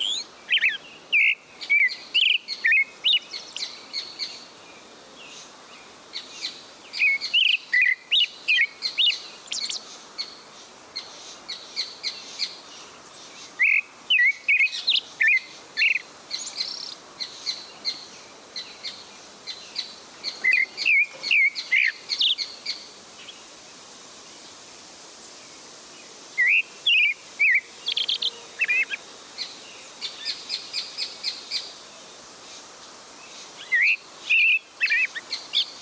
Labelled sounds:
Creamy-bellied Thrush (Turdus amaurochalinus)
- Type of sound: song